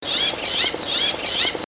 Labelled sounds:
Brambling (Fringilla montifringilla)
- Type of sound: call
- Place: Kuligow, Mazowieckie region, Poland
- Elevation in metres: 70
- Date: 2009-03-29